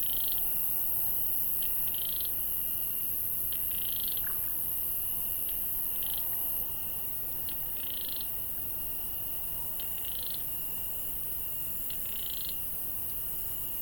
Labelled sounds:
Baillon's Crake (Zapornia pusilla)
- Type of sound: song